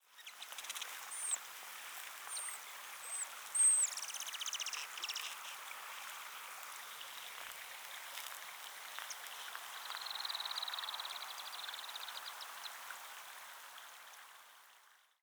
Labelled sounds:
Buff-winged Cinclodes (Cinclodes fuscus)
- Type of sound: call, duet, song
- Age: adult
- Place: San Jose de Maipo, Cordillera Province, Santiago Metropolitan Region, Chile
- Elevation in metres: 2900
- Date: 2022-12-05 10:30